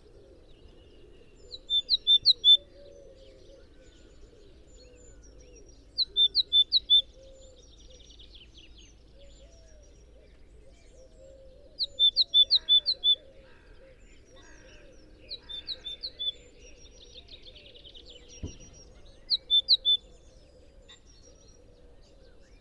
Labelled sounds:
Great Tit (Parus major)
- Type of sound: call